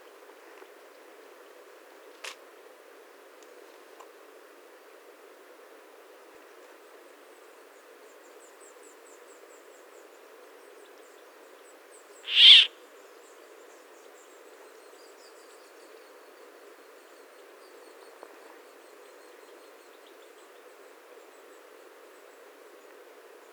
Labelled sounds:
Bay-vented Cotinga (Doliornis sclateri)
- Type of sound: song